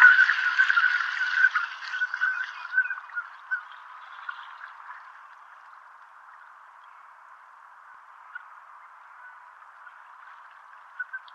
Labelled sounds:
Common Scoter (Melanitta nigra)